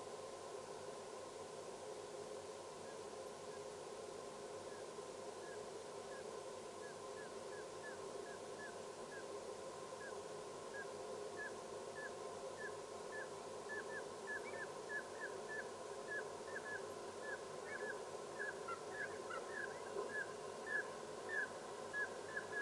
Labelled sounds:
Common Scoter (Melanitta nigra)
- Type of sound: nocturnal flight call